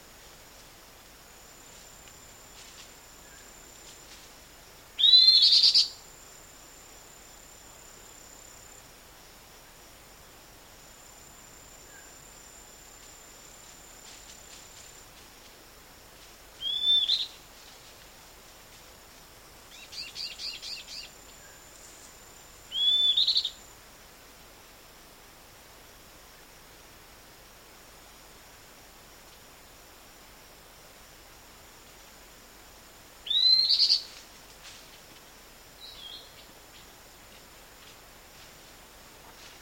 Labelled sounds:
Spot-necked Babbler (Stachyris strialata)
- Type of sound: call